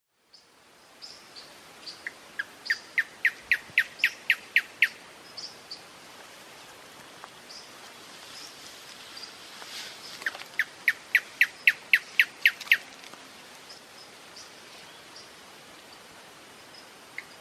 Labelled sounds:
Elegant Crescentchest (Melanopareia elegans)
- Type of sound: song
- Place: Reserva Natural La Ceiba (Zapotillo - Loja) Cabeza de Toro, Ecuador
- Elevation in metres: 460
- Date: 2015-07-17 07:00